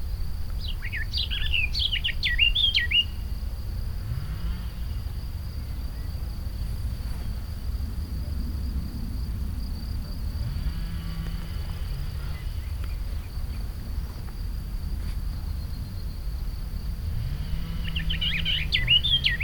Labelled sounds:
Barred Warbler (Curruca nisoria)